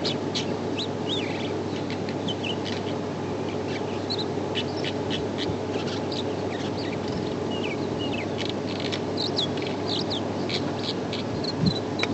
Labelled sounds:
Hooded Wheatear (Oenanthe monacha)
- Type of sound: song